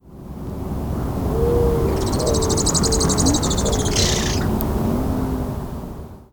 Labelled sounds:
Buff-winged Cinclodes (Cinclodes fuscus)
- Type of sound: call, drumming
- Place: Tranque La Cadellada, Batuco, Región Metropolitana, Chile
- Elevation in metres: 500
- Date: 2019-06-23 11:30